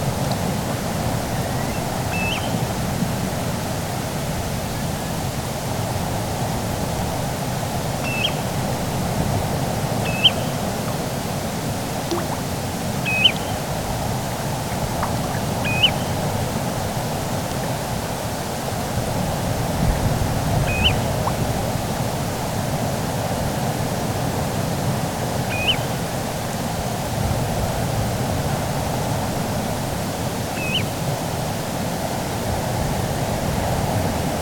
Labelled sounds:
Common Ringed Plover (Charadrius hiaticula)
- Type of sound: nocturnal flight call
- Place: Ireland (near Ballyvoge), Cork, County Cork, Ireland
- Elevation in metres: 50
- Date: 2021-08-09 05:00